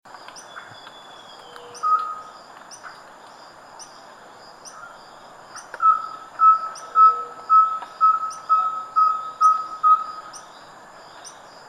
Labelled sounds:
Rusty-belted Tapaculo (Liosceles thoracicus)
- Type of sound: song
- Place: Amazonia Lodge, Alto Madre de Dios, Peru
- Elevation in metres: 550
- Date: 2011-11-06 11:40